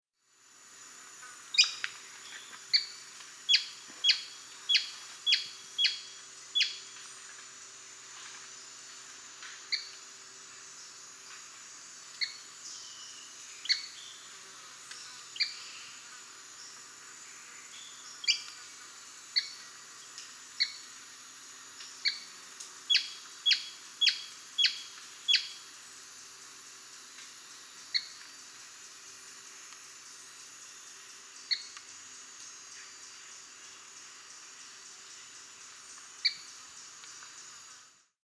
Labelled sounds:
Ochre-bellied Flycatcher (Mionectes oleagineus)
- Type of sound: song
- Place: Esquinas lodge, Piedras Blancas NP, Puntarenas, Costa Rica
- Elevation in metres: 100
- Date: 2010-03-20 09:05